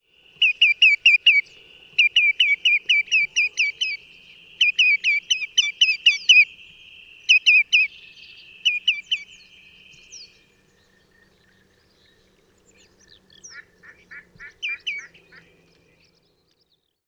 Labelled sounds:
Common Greenshank (Tringa nebularia)
- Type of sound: call, contact-alarm call
- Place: Tullgarn, Hölö, Södermanland, Sweden
- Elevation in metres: 0
- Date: 2020-09-20 07:50
- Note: Recorded: • contact-alarm call, tyew-tyew-tyew, e.g. at 0:00.4 and 0:07.3 Other distinguishable species: • Black Woodpecker, Dryocopus martius, flight call, krrück krrück krrück, at 0:07.9 (vaguely) • Common Reed Bunting, Emberiza schoeniclus, call, siü, at 0:10 (vaguely) • Anas sp., call, quak-quak..., at 0:13.5 (vaguely) General observations: Pastures close to a shallow sea-bay. Bird flying along the shore calling. Classification and rendering: NatureGuides, 2020, Birds of Western Palearctic, AppStore. Recording equipment: Dodotronic Hi-sound Stereo AOL Parabolic Microphone, Olympus LS-P4 recorder